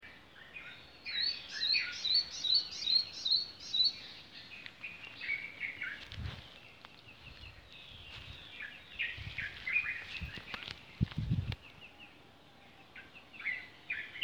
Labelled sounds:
Collared Sunbird (Hedydipna collaris)
- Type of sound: song
- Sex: male
- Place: Sinyerere, Kaplamai, Trans-Nzoia County, Kenya
- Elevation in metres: 2000
- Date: 2020-02-26 06:00